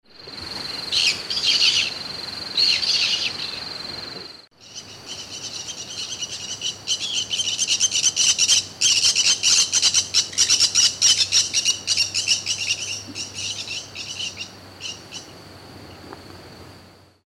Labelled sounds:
Green-cheeked Parakeet (Pyrrhura molinae)
- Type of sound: call
- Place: Jujuy: PN Calilegua, Argentina
- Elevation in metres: 1500
- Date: 2000-01-31 13:25
- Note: Tape ref. (A 411-413, 424-430)